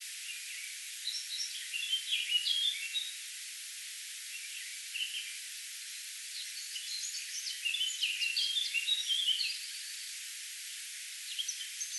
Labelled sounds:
Eurasian Blackcap (Sylvia atricapilla)
- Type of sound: song
- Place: East of awo-Senioren Haunstetten - near Augsburg, Germany
- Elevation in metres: 500
- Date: 2015-06-13 11:00